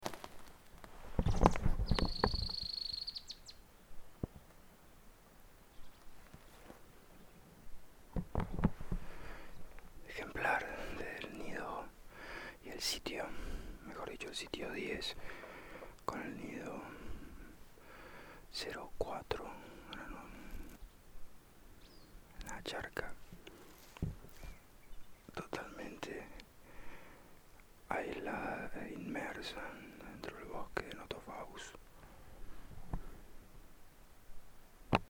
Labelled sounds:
Buff-winged Cinclodes (Cinclodes fuscus)
- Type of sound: call
- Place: Valle Challhuaco, Bariloche (PN Nahuel Huapi), Río Negro, Argentina
- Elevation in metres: 1500
- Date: 2012-11-10 00:00
- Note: López-Lanús (2019) Lenga Cinclodes. BLL359/43 (TDA)